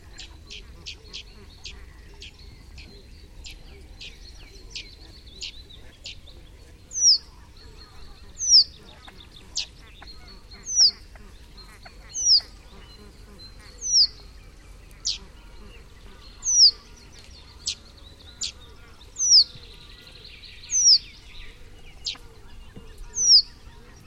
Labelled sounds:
Common Reed Bunting (Emberiza schoeniclus)
- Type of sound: alarm call, call
- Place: Sundbyviken, Trögden, Uppland, Sweden
- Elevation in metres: 0
- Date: 2017-05-01 05:59
- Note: SNR 45dB(ISO/ITU) SNR 50dB(A)